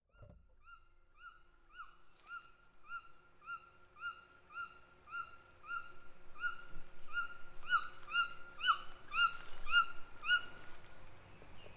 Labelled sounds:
White-throated Toucan (Ramphastos tucanus)
- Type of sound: song
- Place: Bosque de Don Gregorio, Vereda Caribabare, Tame, Arauca, Colombia
- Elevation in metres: 280
- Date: 2015-03-29 07:10
- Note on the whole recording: A pair perched and singing in the canopy near to stream. ID accurancy: 100%. Habitat: Second growth forest and Morichal. Distance to mic: 30 m. Tascam DR-100MKII. Reference: 150329_2213